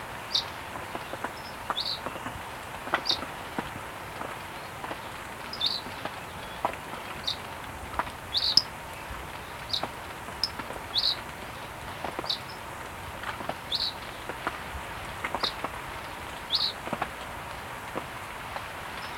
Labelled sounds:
Rufous-breasted Chat-Tyrant (Ochthoeca rufipectoralis)
- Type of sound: dawn song